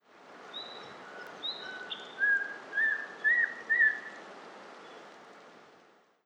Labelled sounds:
Eurasian Pygmy Owl (Glaucidium passerinum)
- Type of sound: autumn song, song
- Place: Överrödå, Umeå, Västerbottens län, Sweden
- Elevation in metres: 280
- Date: 2022-01-21 09:00